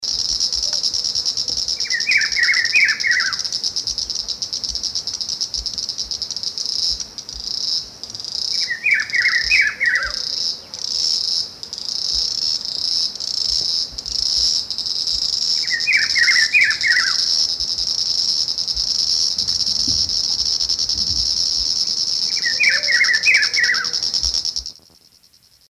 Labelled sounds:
Rufous-browed Peppershrike (Cyclarhis gujanensis)
- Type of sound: song
- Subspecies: dorsalis
- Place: Chuquisaca: 7 km N Sopachuy, Bolivia
- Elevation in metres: 2400
- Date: 1995-03-23
- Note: Deciduous forest admixed with Alnus and Podocarpus. Ref.: NK CIXA 85-92